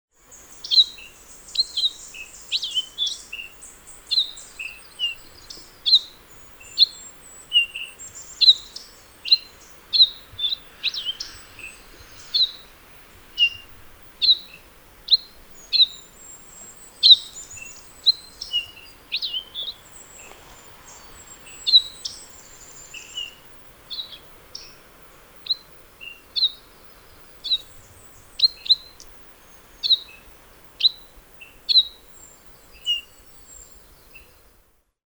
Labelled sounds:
Purple Finch (Haemorhous purpureus)
- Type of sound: call
- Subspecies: purpureus
- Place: Red Spruce Knob, Pocahontas Co., West Virginia, United States
- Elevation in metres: 1423
- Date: 2010-05-04 9:00